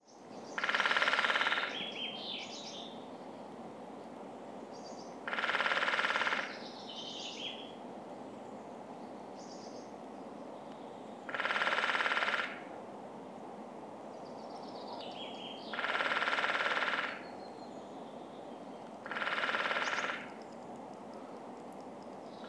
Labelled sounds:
Lesser Spotted Woodpecker (Dryobates minor)
- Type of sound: drumming
- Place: Baggböle, Umeå, Västerbottens län, Sweden
- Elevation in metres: 10
- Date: 2017-04-08 08:30